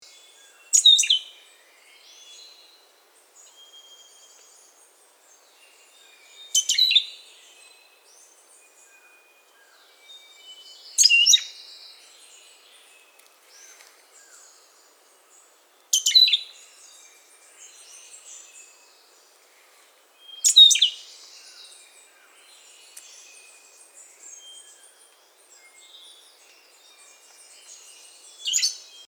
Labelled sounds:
Large-footed Finch (Pezopetes capitalis)
- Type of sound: song
- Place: Sendero Los Quetzales, Chiriqui Province, Panama
- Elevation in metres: 2350
- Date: 2009-03-22 07:30